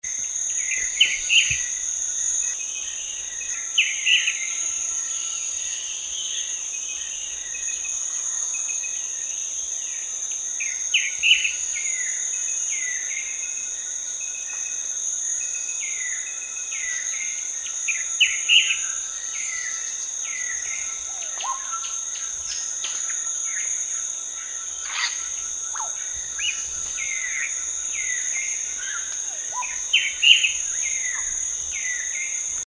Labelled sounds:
Red-tailed Greenbul (Criniger calurus)
- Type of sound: song
- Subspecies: calurus
- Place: Korup National Park, Cameroon
- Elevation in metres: 100
- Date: 2012-03-29